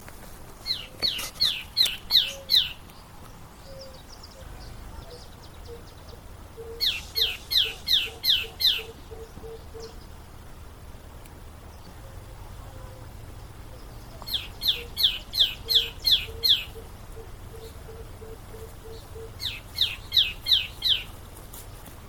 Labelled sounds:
Black-collared Apalis (Oreolais pulcher)
- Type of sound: call
- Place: Naiberi River Camp, Kenya
- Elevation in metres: 2280
- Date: 2010-09-05 10:05